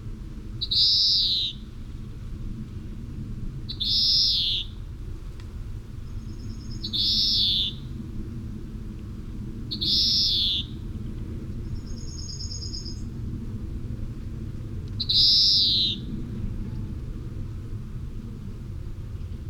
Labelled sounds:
European Greenfinch (Chloris chloris)
- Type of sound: call